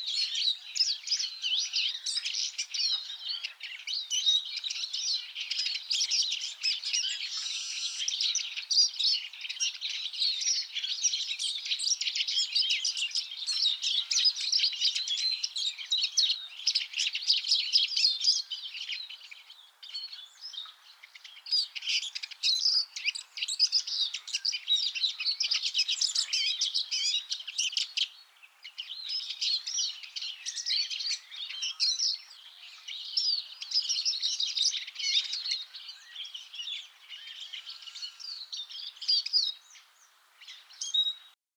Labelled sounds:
Eurasian Siskin (Spinus spinus)